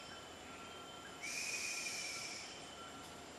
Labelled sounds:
White-throated Woodpecker (Piculus leucolaemus)
- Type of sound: call, song
- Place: Trilha Mata da Lagoa - Carajás, Parauapebas-PA, Pará, Brazil
- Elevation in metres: 700
- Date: 2023-09-07 13:32